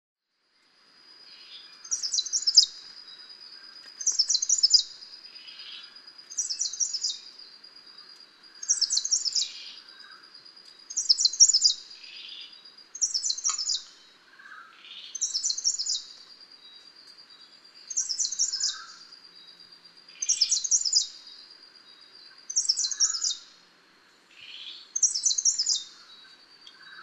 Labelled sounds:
Mountain Leaf Warbler (Phylloscopus trivirgatus)
- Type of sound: song
- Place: Mount Kinabalu lower slopes, Mempening trail, Sabah, Borneo, Malaysia
- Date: 2017-02-03 11:00
- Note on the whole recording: Short song